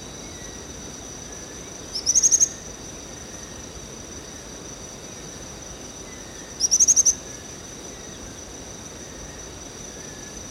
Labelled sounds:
Tropical Kingbird (Tyrannus melancholicus)
- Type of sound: call